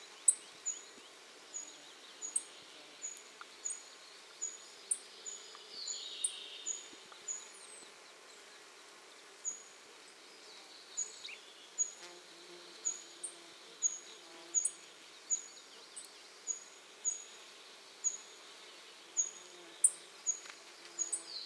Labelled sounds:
Yellow-browed Bunting (Emberiza chrysophrys)
- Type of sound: call, flight call
- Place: Road to Teplie Ozera, Irkutsk Oblast, Russian Federation
- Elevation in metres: 480
- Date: 2019-06-21 05:00